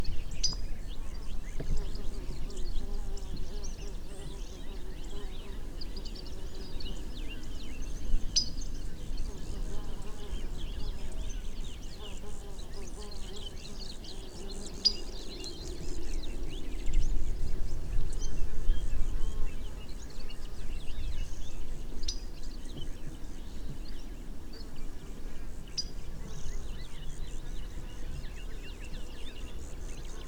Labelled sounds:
Blue Grosbeak (Passerina caerulea)
- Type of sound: call
- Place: General Bravo, Nuevo León, Mexico
- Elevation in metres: 260
- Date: 2017-07-20 08:30